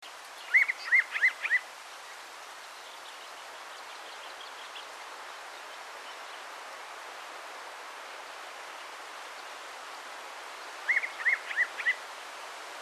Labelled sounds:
Hooded Robin (Melanodryas cucullata)
- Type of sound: song
- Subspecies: cucullata
- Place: Brookfield Conservation Park, SA, Australia
- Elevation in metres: 80
- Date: 2009-10-30